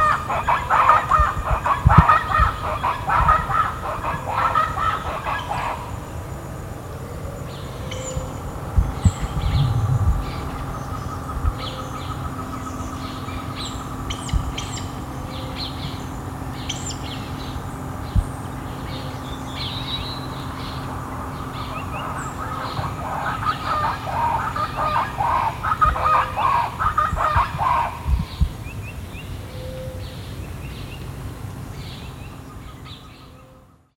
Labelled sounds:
Rufous-headed Chachalaca (Ortalis erythroptera)
- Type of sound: call